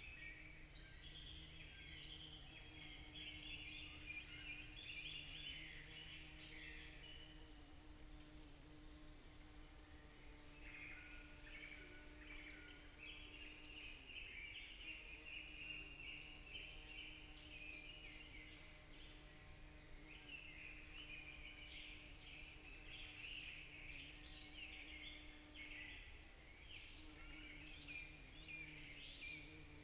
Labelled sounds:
Common Blackbird (Turdus merula)
- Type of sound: evening alarm